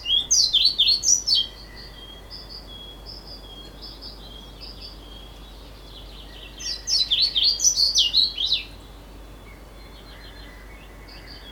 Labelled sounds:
European Pied Flycatcher (Ficedula hypoleuca)
- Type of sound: song